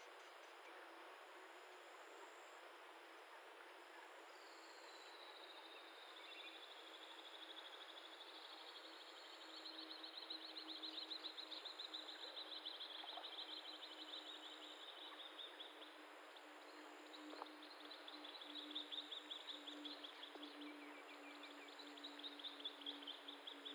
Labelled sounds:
Western Rock Nuthatch (Sitta neumayer)